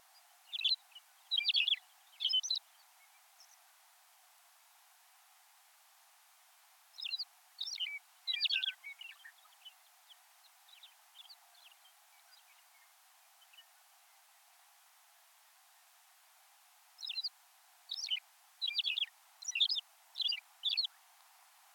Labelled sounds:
Thick-billed Longspur (Rhynchophanes mccownii)
- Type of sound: song
- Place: Pawnee National Grassland, Colorado, United States
- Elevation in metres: 1600
- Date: 2006-05-02